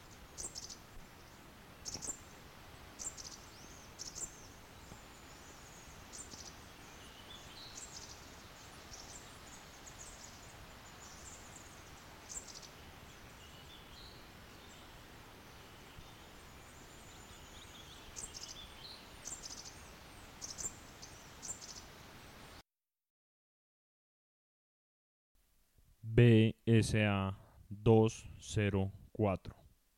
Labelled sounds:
Lesser Violetear (Colibri cyanotus)
- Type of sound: song